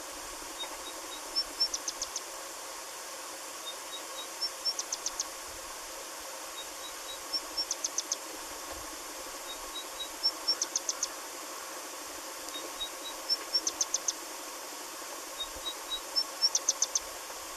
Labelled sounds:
Cloud Cisticola (Cisticola textrix)
- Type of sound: song
- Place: Bedford, Eastern Cape, South Africa
- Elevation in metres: 650
- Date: 2015-01-31 06:11